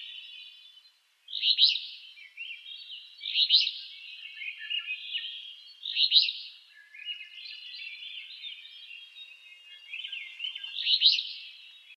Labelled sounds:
Alder Flycatcher (Empidonax alnorum)